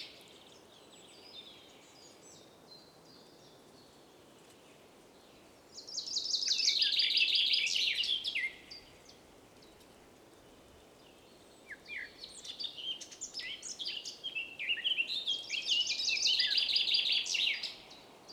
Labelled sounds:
Common Chaffinch (Fringilla coelebs)
- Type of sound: song